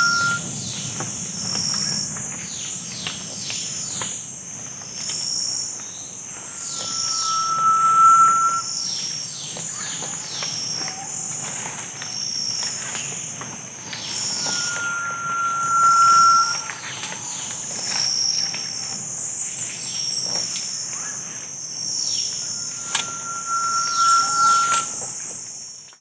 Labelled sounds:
Rail-babbler (Eupetes macrocerus)
- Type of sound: song